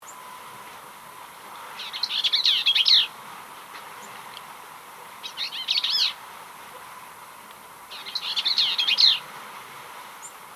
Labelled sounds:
Bell's Vireo (Vireo bellii)
- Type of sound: song
- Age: adult
- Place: Yuma, Yuma County, Arizona, United States
- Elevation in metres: 50
- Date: 2021-04-16 10:00
- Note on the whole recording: About 5m away in dense shrubs